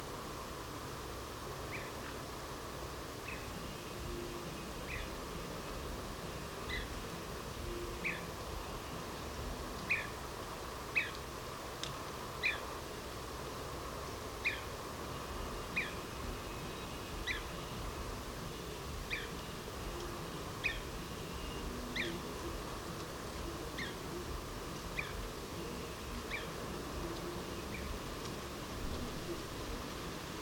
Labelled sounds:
Eurasian Dotterel (Charadrius morinellus)
- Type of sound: call, nocturnal flight call
- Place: Helgoland, Germany
- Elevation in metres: 10
- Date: 2022-09-10 05:00